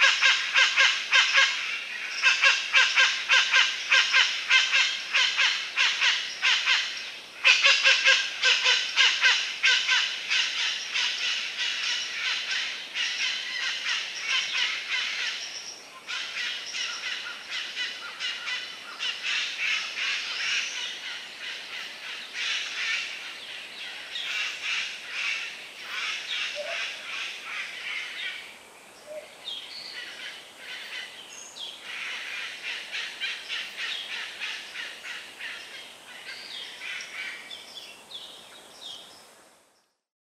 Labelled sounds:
Solomons Cockatoo (Cacatua ducorpsii)
- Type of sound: call